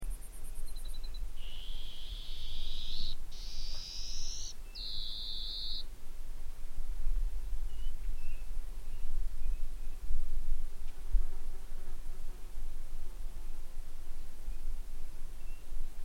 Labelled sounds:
Plain-colored Seedeater (Catamenia inornata)
- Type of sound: song
- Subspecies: minor
- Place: Cerro Mongus, Carchi, Ecuador
- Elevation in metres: 3300
- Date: 2008-12-05 08:30